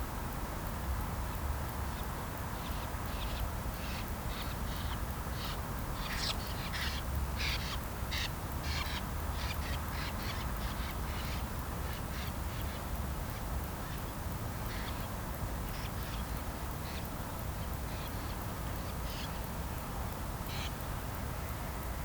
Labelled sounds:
Common Snipe (Gallinago gallinago)
- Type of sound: flight call, nocturnal flight call
- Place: Gif-sur-Yvette, Essonne, Île-de-France, France
- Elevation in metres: 60
- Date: 2020-11-30 17:30